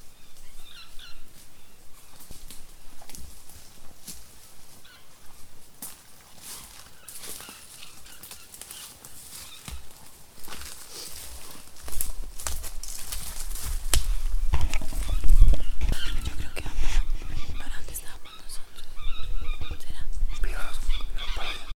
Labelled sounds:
Fuertes's Parrot (Hapalopsittaca fuertesi)